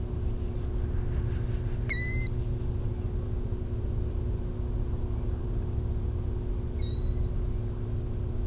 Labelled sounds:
Killdeer (Charadrius vociferus)
- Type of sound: nocturnal flight call
- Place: Township Of Cavan Monaghan (near Millbrook), Peterborough County, Ontario, Canada
- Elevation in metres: 260
- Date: 2022-04-18 05:00
- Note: Loud & low, called twice